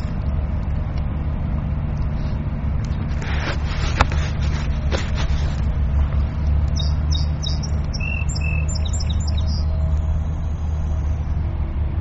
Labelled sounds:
Song Sparrow (Melospiza melodia)
- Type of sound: song